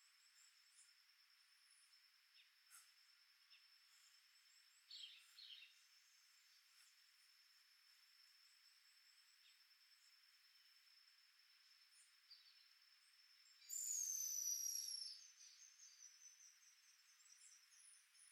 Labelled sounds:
White-whiskered Puffbird (Malacoptila panamensis)
- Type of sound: song